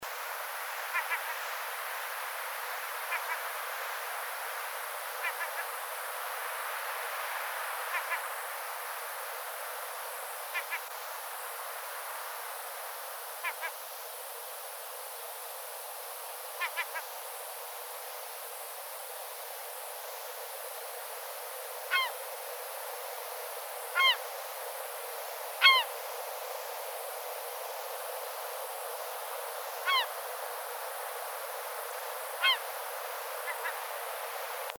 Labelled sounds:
American Herring Gull (Larus smithsonianus)
- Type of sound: call
- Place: Manomet Bird Observatory, Manomet, Plymouth County, Massachusetts, United States
- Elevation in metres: 20
- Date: 1994-04-24
- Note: Natural vocalizations by a bird (plumage type not noted) as it flew along the bluff overlooking the bay